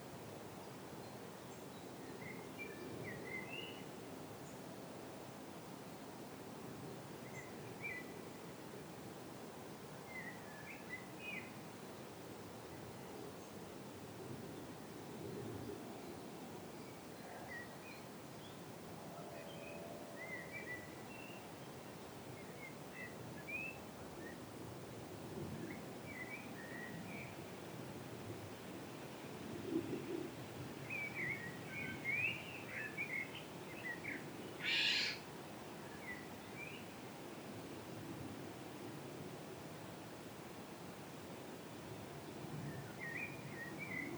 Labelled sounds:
Common Blackbird (Turdus merula)
- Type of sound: song